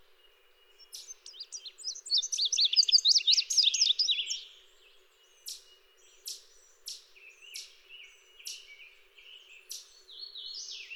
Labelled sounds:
Indigo Bunting (Passerina cyanea)
- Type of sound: song
- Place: Sewanee, Franklin County, Tennessee, United States
- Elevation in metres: 580
- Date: 2007-05-08 07:43